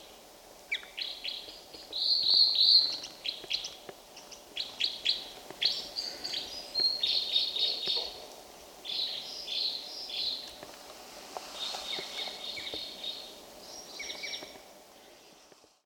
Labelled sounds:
Red Crossbill (Loxia curvirostra)